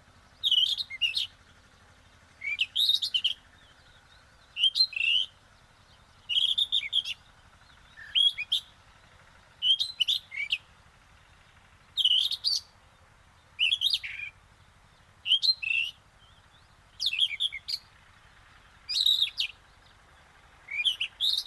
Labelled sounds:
Rufous-tailed Scrub Robin (Cercotrichas galactotes)
- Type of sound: song